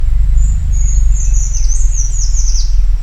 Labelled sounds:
Eurasian Treecreeper (Certhia familiaris)
- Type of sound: alarm call, song
- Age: adult
- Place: Chiaromonte, Province of Potenza, Basilicata, Italy
- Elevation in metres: 1600
- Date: 2024-04-26 08:30
- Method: in the hand
- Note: I edited the recording only by deleting the compromised sections. Beech forest, presence of low snow. The day before it snowed heavily without settling on the ground, the night was cold and the sky was clear. Clear morning but it clouded over quickly